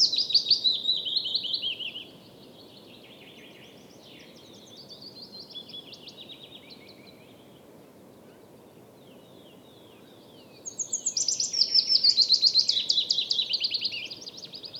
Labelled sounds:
Willow Warbler (Phylloscopus trochilus)
- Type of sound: song